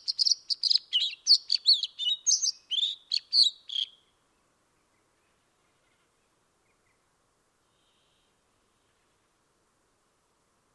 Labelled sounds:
Bluethroat (Luscinia svecica)
- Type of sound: song